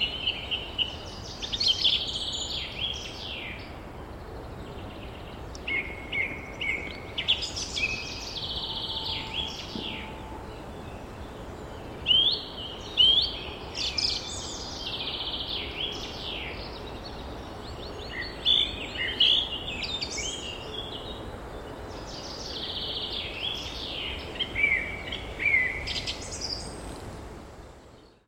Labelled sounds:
Song Thrush (Turdus philomelos)
- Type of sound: song